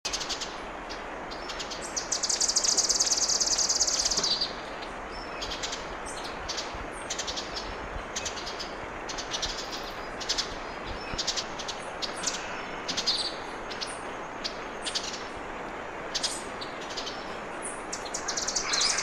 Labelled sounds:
Golden-hooded Tanager (Stilpnia larvata)
- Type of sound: call, flight call
- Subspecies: centralis
- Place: Limon, Costa Rica
- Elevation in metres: 240
- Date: 2011-11-05 14:30